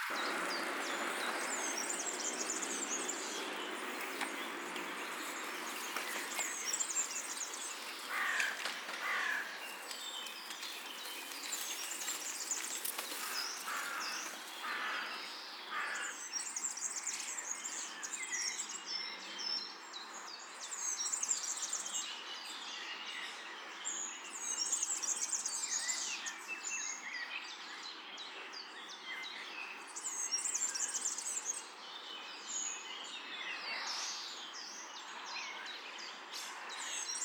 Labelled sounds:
European Serin (Serinus serinus)
- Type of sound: call